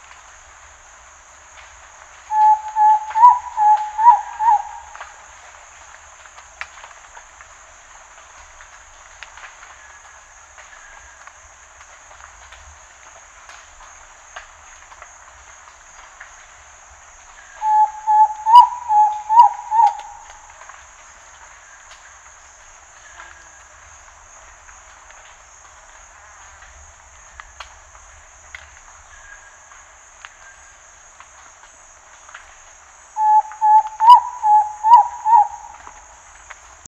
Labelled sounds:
Spotted Antpitta (Hylopezus macularius)
- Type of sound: song